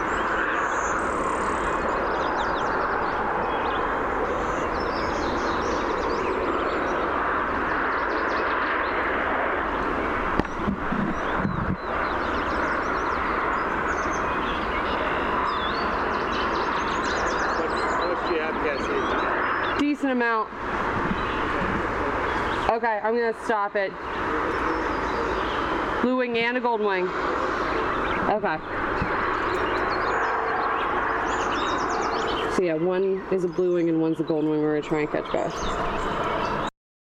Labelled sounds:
Blue-winged Warbler (Vermivora cyanoptera)
- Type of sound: song